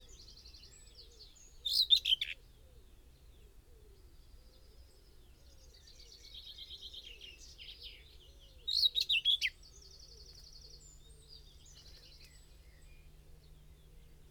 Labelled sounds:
Common Whitethroat (Curruca communis)
- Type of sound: song
- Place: Ryedale District (near West Lutton), North Yorkshire, England, United Kingdom
- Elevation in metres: 90
- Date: 2016-06-04 08:18